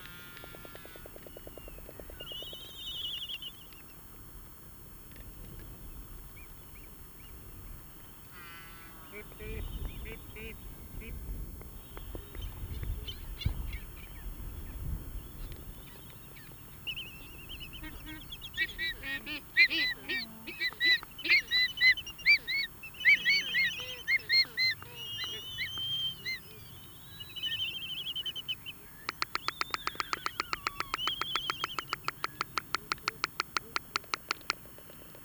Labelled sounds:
Black-footed Albatross (Phoebastria nigripes)
- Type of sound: call